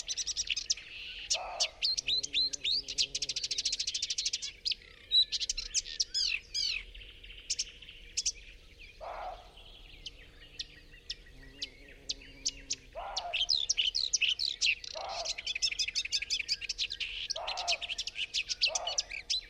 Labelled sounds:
Marsh Warbler (Acrocephalus palustris)
- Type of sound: song